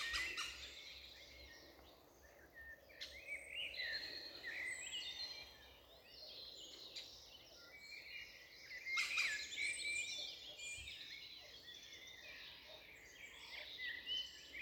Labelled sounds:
European Green Woodpecker (Picus viridis)